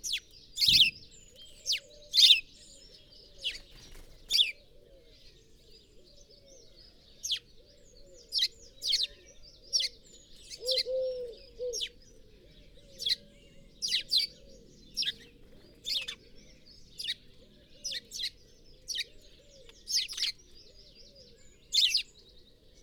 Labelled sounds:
House Sparrow (Passer domesticus)
- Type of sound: call